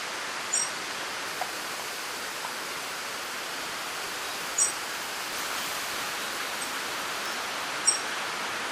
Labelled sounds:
Buff-throated Saltator (Saltator maximus)
- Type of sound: call
- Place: Santa Rita do Novo Destino, Goiás, Chácara Jayrson, Brazil
- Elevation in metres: 500
- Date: 2022-06-11 8:01